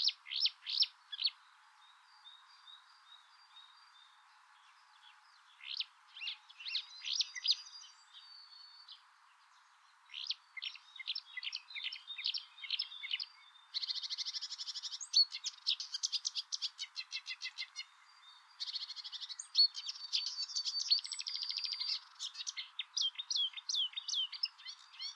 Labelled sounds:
Marsh Warbler (Acrocephalus palustris)
- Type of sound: song